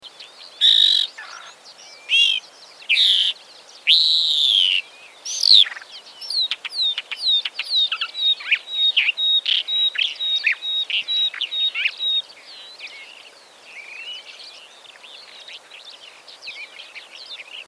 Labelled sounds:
Capped Wheatear (Oenanthe pileata)
- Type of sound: song
- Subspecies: livingstonii
- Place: Lark Plains, nr Engikiret, Monduli, Arusha Region, Tanzania
- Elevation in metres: 1400
- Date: 2017-11-06 07:17